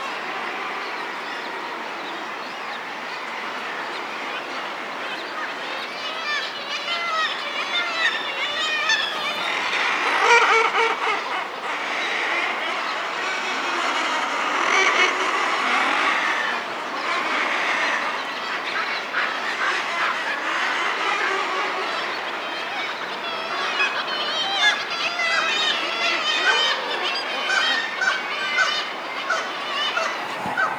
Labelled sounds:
Thick-billed Murre (Uria lomvia)